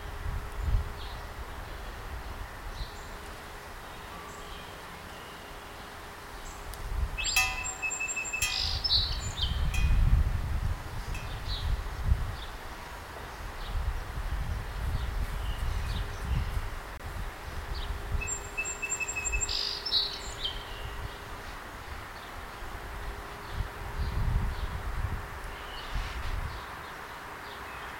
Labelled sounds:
Song Sparrow (Melospiza melodia)
- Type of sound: song